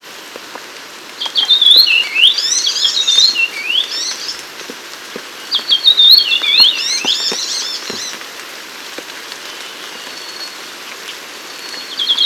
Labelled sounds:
Mountain Fulvetta (Alcippe peracensis)
- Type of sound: song
- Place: Mang Canh, Kon Tum Province, Vietnam
- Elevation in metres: 1200
- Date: 2013-01-09 07:16